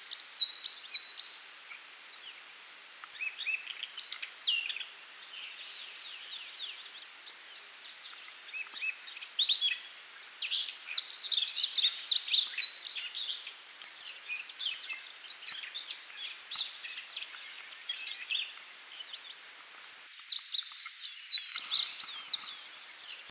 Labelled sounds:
Two-barred Warbler (Phylloscopus plumbeitarsus)
- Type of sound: song